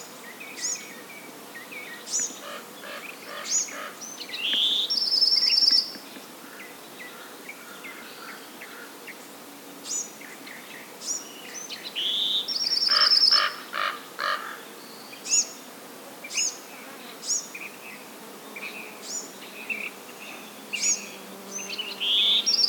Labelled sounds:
Bewick's Wren (Thryomanes bewickii)